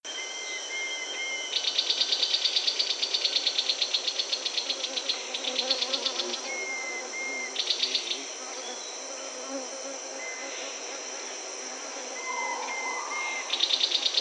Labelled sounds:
Short-tailed Babbler (Pellorneum malaccense)
- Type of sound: call, partial song
- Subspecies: poliogenis
- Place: Sarawak; Sri Aman Division, Batang Ai National Park, Lubang Baya field station, Malaysia
- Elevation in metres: 150
- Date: 2017-10-03 08:25
- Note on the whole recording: understory of primary forest Field Number: SWK2017 JRS 112